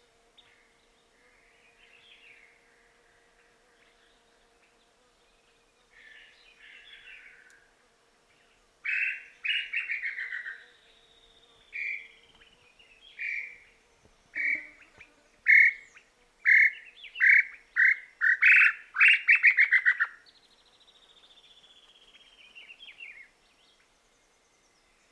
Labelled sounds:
Tataupa Tinamou (Crypturellus tataupa)